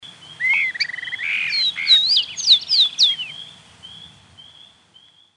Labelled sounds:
Rufous-collared Sparrow (Zonotrichia capensis)
- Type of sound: song
- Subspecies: subtorquata
- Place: Brazil Parque Nacional da Serra do Cipó, Minas Gerais State, Brazil
- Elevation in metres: 1200
- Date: 1999-12-16 07:17